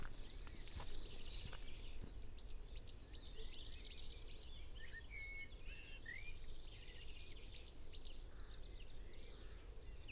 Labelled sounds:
Coal Tit (Periparus ater)
- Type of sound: song
- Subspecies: britannicus
- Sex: male
- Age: adult
- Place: Ryedale District (near West Lutton), North Yorkshire, England, United Kingdom
- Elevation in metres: 100
- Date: 2021-05-11 07:26
- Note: Coal tit song ... dpa 4060s in parabolic to MixPre3 ... not edited ... background noise